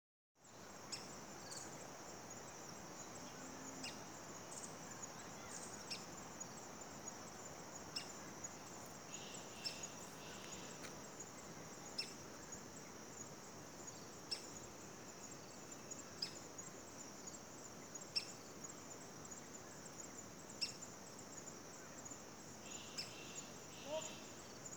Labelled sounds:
Indian Spotted Creeper (Salpornis spilonota)
- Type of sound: call
- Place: Gandabandaurf Baijkot, Uttarkashi, Uttarakhand, India
- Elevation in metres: 1300
- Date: 2018-11-26 18:00
- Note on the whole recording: On a Pinus tree